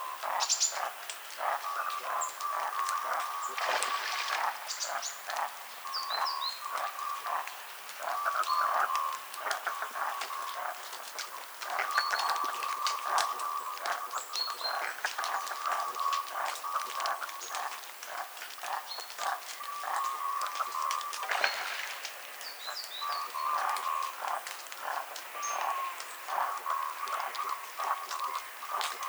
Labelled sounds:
Common Merganser (Mergus merganser)